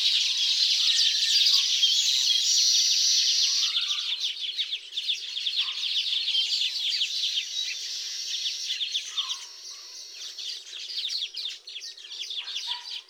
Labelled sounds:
Baya Weaver (Ploceus philippinus)
- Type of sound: call